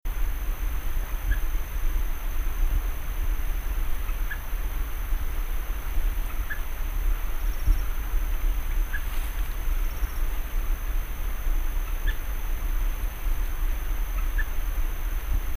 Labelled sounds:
Shear-tailed Grey Tyrant (Muscipipra vetula)
- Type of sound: call
- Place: Arroio Fagundes, Angelina, Santa Catarina, Brazil
- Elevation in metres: 450
- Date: 2010-02-27 14:00